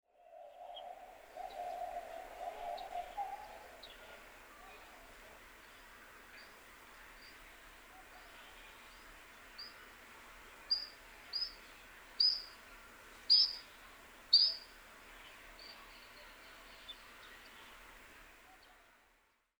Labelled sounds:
White-rumped Munia (Lonchura striata)
- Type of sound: flight call
- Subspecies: swinhoei
- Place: Tianlin Community, Shanghai, China
- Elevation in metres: 10
- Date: 2022-05-17 08:30